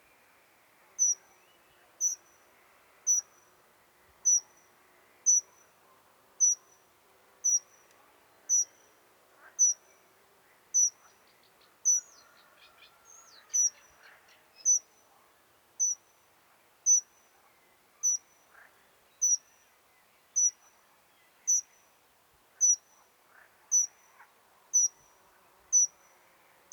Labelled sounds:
Dunnock (Prunella modularis)
- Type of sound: alarm call
- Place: Somain, Nord, Nord-Pas-de-Calais, France
- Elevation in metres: 20
- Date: 2015-06-28 16:00